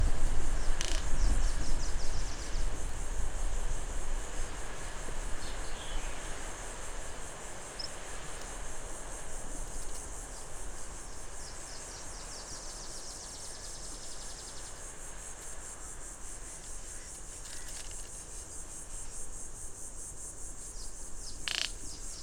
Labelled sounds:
Greater Roadrunner (Geococcyx californianus)
- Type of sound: alarm call, call
- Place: General Bravo, Nuevo León, Mexico
- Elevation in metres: 260
- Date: 2017-07-21 09:00